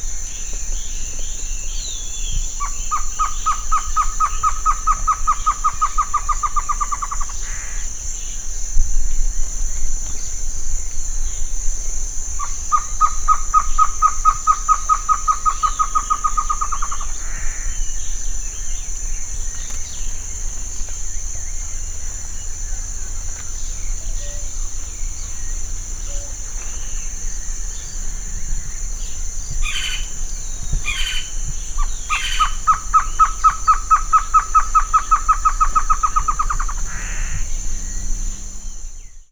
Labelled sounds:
Great Antshrike (Taraba major)
- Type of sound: song